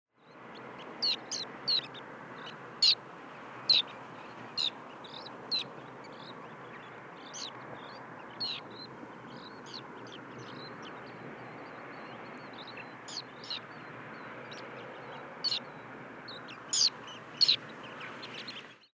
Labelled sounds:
Western Sandpiper (Calidris mauri)
- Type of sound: flight call
- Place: Oyhut Game Range, Ocean Shores, Grays Harbor, Washington, United States
- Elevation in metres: 10
- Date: 2012-10-06 13:30
- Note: Small flock flying by